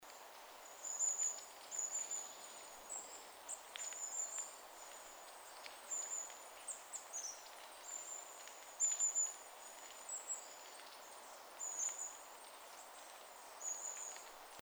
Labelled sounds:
Long-tailed Tit (Aegithalos caudatus)
- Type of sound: call
- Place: Northaw, Herts, United Kingdom
- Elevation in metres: 120
- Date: 2016-12-13 10:40